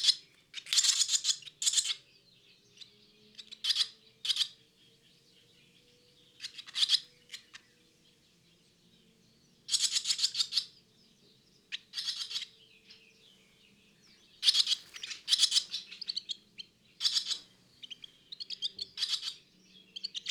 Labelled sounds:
Barn Swallow (Hirundo rustica)